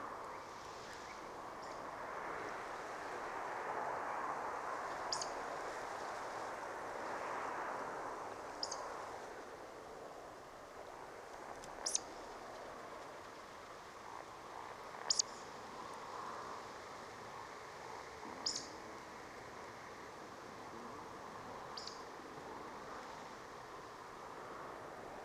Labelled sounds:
Eurasian Woodcock (Scolopax rusticola)
- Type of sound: flight call, rodding, song
- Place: Rochefort-en-Yvelines, Yvelines, Île-de-France, France
- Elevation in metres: 110
- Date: 2020-05-16 21:00